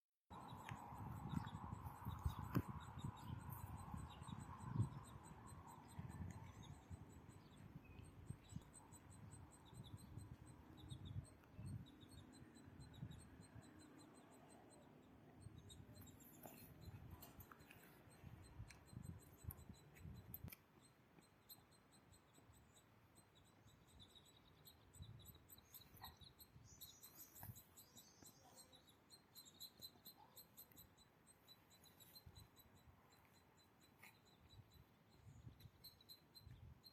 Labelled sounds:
Red Crossbill (Loxia curvirostra)
- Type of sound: call
- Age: adult, nestling
- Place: Urbanización Vistahermosa, El Puerto de Santa María, Spain
- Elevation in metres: 30
- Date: 2021-10-02 11:00